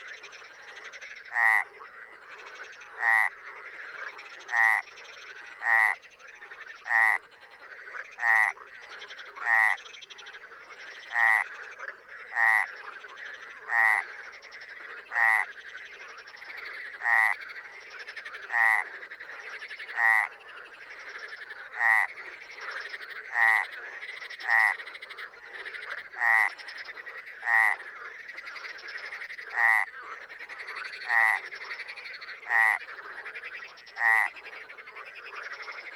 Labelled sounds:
Mediterranean Tree Frog (Hyla meridionalis)
- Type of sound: advertisement call